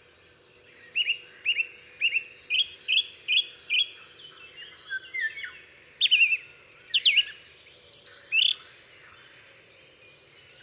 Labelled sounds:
Song Thrush (Turdus philomelos)
- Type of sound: song